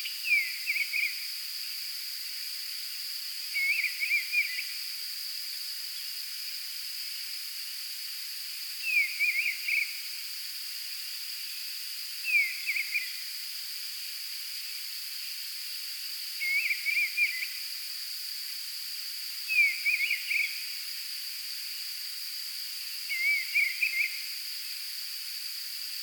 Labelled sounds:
Eastern Bluebird (Sialia sialis)
- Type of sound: call